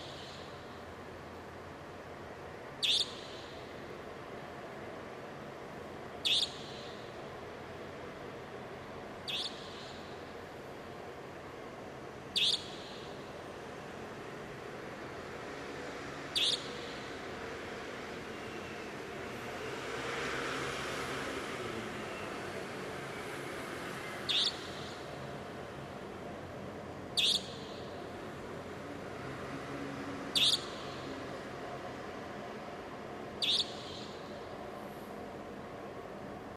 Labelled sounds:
Savanna Nightjar (Caprimulgus affinis)
- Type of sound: song